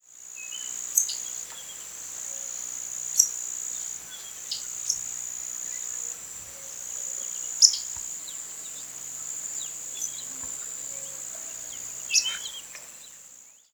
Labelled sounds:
Amazonian Black Tyrant (Knipolegus poecilocercus)
- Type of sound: call
- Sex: female
- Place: Finca La Bretaña, Vereda Guaracuara, San Luis de Palenque, Casanare, Colombia
- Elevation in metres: 190
- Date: 2012-07-07 08:15